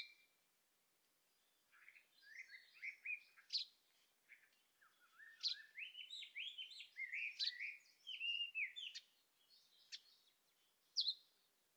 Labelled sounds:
Russet Sparrow (Passer cinnamomeus)
- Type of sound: call